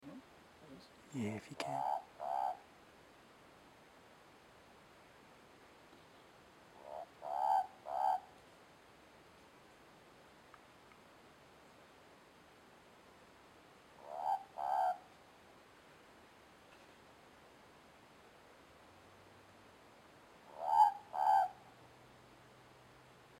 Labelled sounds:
Morepork (Ninox novaeseelandiae)
- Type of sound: call
- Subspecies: novaeseelandiae
- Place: Tiritiri Matangi Island, New Zealand
- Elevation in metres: 60
- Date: 2012-11-19 21:00
- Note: A bird perching in a tree and calling at night